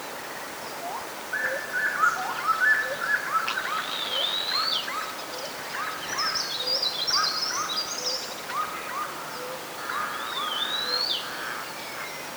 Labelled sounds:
Bare-headed Laughingthrush (Melanocichla calva)
- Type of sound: call
- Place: Kiau Gap Viewpoint, Kinabalu Park, Sabah, Borneo, Malaysia
- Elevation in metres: 1800
- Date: 1982-11-12 07:15
- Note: High up in trees at Kiau Gap